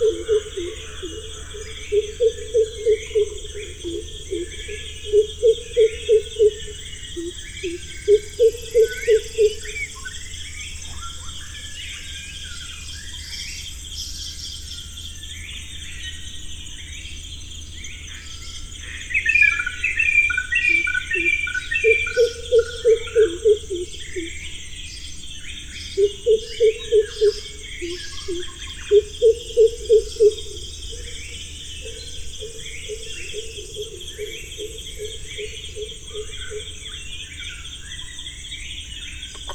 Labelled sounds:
Greater Coucal (Centropus sinensis)
- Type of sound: call